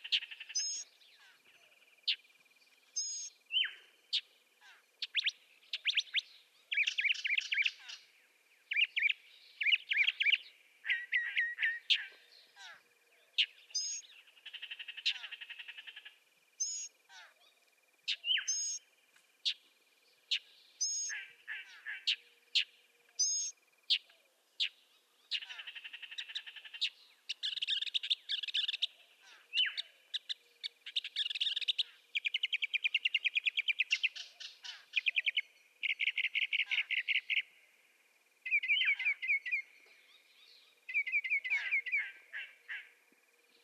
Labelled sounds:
Northern Mockingbird (Mimus polyglottos)
- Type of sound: song